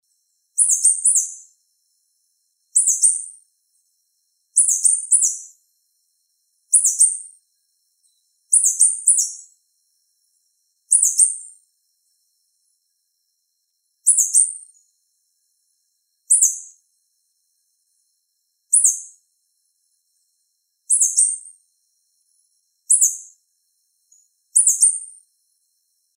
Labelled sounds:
Bicolored Conebill (Conirostrum bicolor)
- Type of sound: call
- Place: Canal de Piaçaguera, Cubatão, São Paulo State, Brazil
- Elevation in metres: 10
- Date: 2013-05-08 09:30